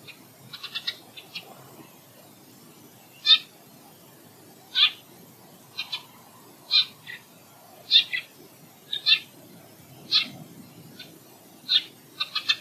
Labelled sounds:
Eurasian Tree Sparrow (Passer montanus)